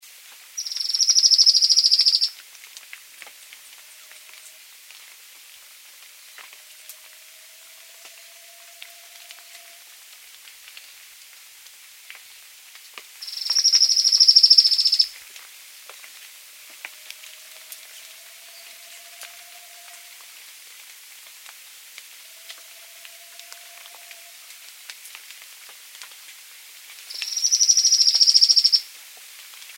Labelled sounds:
White-browed Spinetail (Hellmayrea gularis)
- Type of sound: song
- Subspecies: gularis
- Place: Ecuador Yanacocha reserve, Pichincha, Ecuador
- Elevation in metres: 3500
- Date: 2003-11-30 07:00